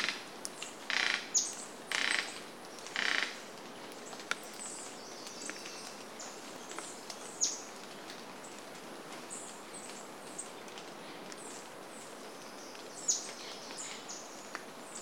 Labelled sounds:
Black-billed Mountain Toucan (Andigena nigrirostris)